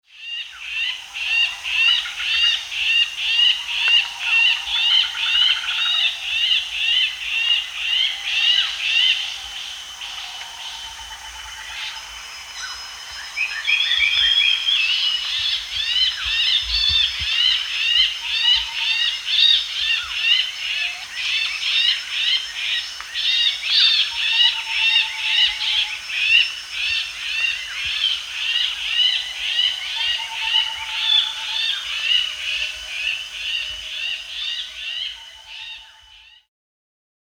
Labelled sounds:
Scaly-crowned Babbler (Malacopteron cinereum)
- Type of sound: alarm call
- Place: Danum Valley, Sabah, Borneo, Malaysia
- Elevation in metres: 240